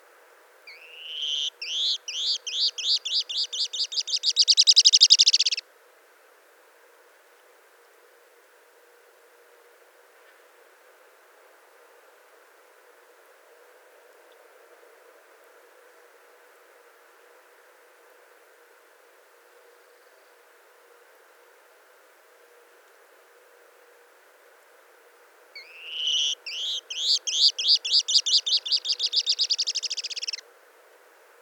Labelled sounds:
Junin Canastero (Asthenes virgata)
- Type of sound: song